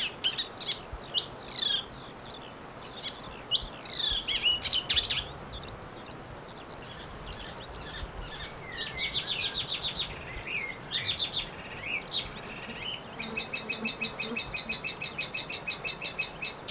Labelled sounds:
Icterine Warbler (Hippolais icterina)
- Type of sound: song